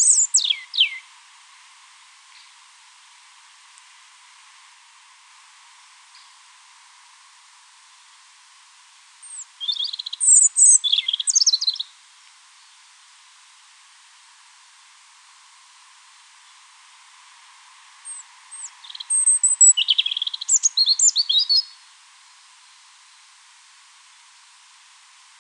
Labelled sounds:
European Robin (Erithacus rubecula)
- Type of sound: song